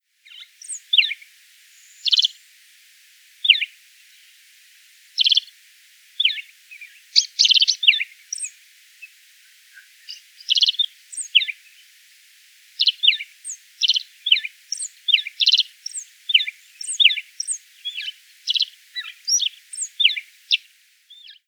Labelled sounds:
Cape Sparrow (Passer melanurus)
- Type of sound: call
- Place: Klerksdorp, Southern DC, North West, South Africa
- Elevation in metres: 1400
- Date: 2019-07-27 16:30